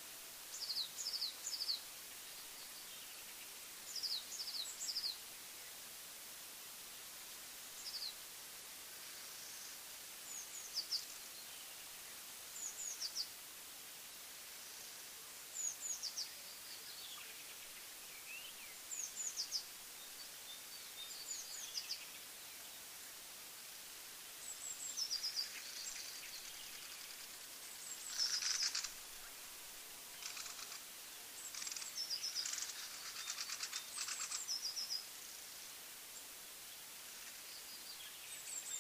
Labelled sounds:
Mistle Thrush (Turdus viscivorus)